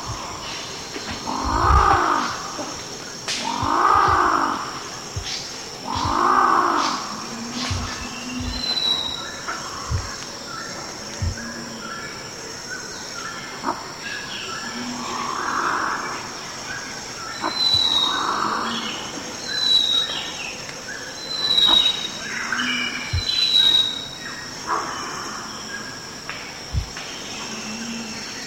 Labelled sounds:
White-tailed Monarch (Symposiachrus leucurus)
- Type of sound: song